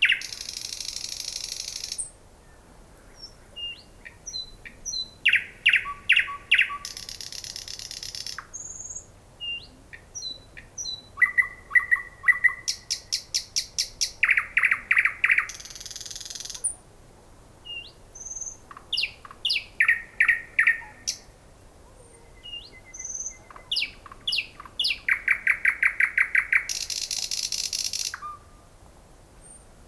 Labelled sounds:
Thrush Nightingale (Luscinia luscinia)
- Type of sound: song